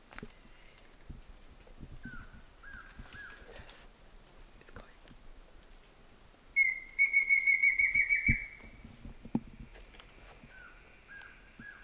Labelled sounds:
Mayan Antthrush (Formicarius moniliger)
- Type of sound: song